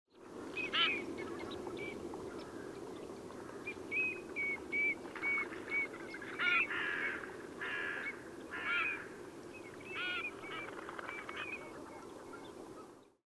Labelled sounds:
Eurasian Teal (Anas crecca)
- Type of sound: call
- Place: Kalmthout, Antwerpen, Vlaanderen, Belgium
- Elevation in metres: 20
- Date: 2018-01-30 10:00